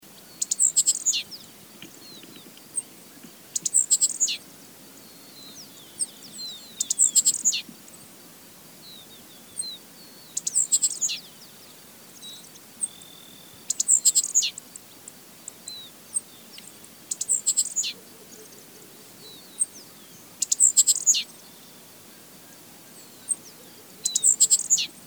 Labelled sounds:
Black-masked Finch (Coryphaspiza melanotis)
- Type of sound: song
- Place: Serra da Moeda, Itabirito, Minas Gerais, Brazil
- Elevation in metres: 1400
- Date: 2010-11-04 05:58